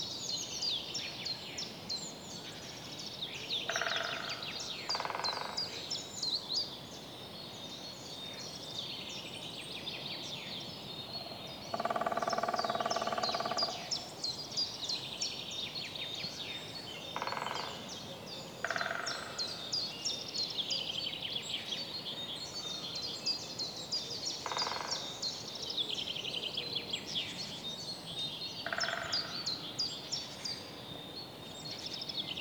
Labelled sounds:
Grey-headed Woodpecker (Picus canus)